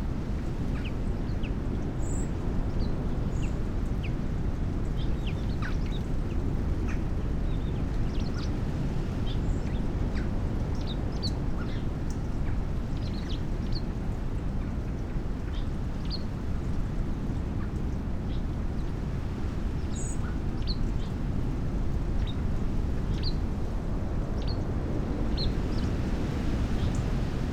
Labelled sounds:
Eurasian Tree Sparrow (Passer montanus)